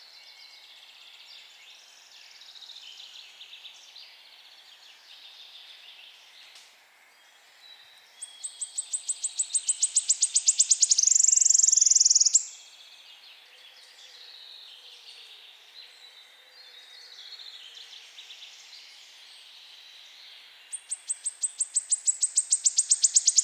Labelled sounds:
Wood Warbler (Phylloscopus sibilatrix)
- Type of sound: song